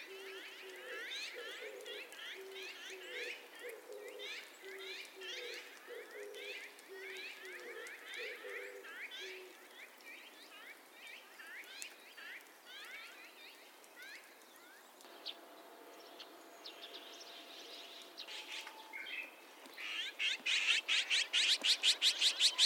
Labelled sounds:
Azure-winged Magpie (Cyanopica cyanus)
- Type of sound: call